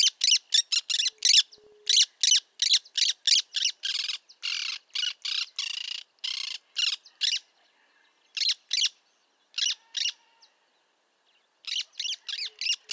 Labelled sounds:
Cliff Parakeet (Myiopsitta luchsi)
- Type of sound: call